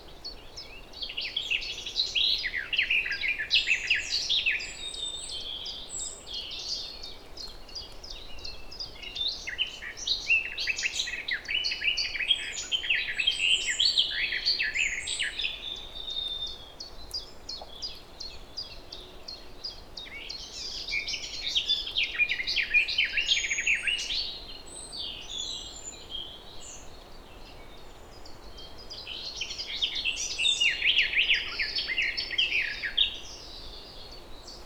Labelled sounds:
Garden Warbler (Sylvia borin)
- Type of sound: song